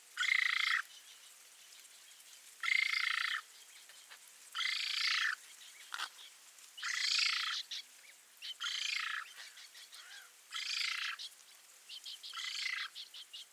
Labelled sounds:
Black-headed Gull (Chroicocephalus ridibundus)
- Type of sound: begging call